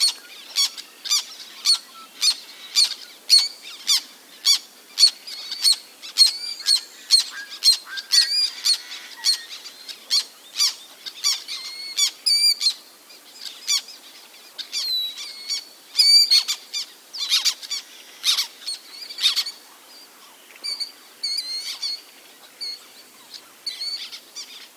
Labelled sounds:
Black Tern (Chlidonias niger)
- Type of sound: call